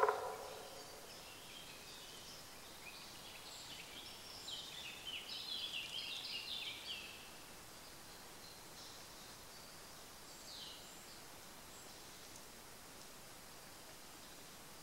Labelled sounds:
Black Woodpecker (Dryocopus martius)